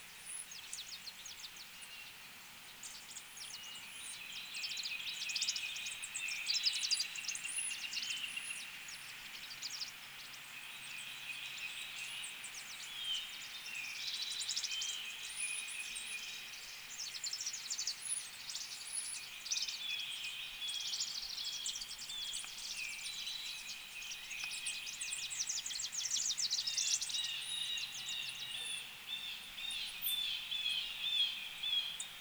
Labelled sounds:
Chipping Sparrow (Spizella passerina)
- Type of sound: subsong